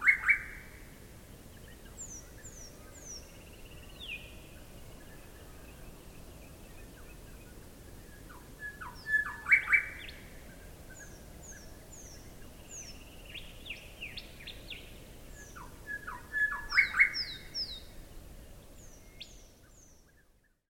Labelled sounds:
Grey Shrikethrush (Colluricincla harmonica)